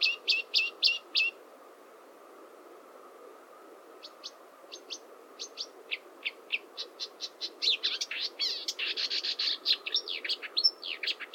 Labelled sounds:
Marsh Warbler (Acrocephalus palustris)
- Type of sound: song